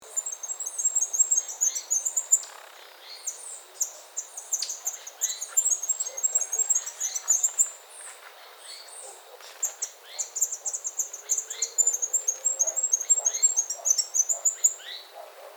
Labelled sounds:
Blue-winged Mountain Tanager (Anisognathus somptuosus)
- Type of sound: call, song
- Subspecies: cyanopterus
- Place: El 18, Valle del Cauca, Colombia
- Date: 2008-07-17 06:35